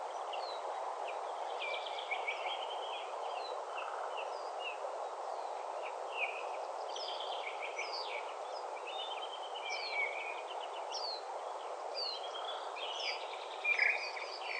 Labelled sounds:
Great Spotted Woodpecker (Dendrocopos major)